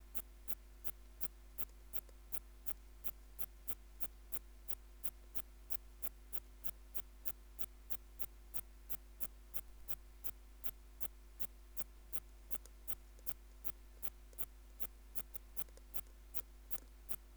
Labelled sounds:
Sickle-bearing Bush-cricket (Phaneroptera falcata)